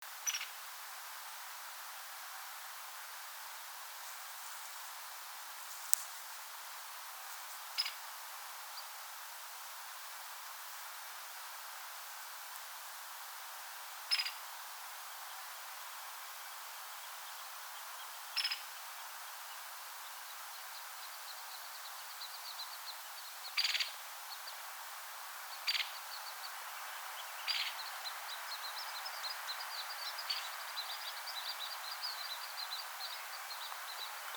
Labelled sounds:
White-headed Woodpecker (Leuconotopicus albolarvatus)
- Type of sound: call
- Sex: male
- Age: adult
- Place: Camp Polk Meadow Preserve, Sisters, Deschutes County, Oregon, United States
- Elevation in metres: 900
- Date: 2020-02-29 13:44